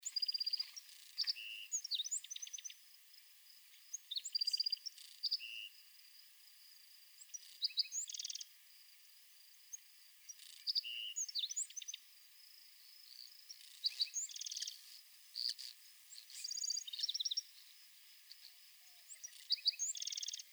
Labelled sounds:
Black-throated Sparrow (Amphispiza bilineata)
- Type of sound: song
- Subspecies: deserticola
- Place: Portal, Arizona, United States
- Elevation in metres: 1400
- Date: 2012-06-17 19:22
- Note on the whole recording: song in evening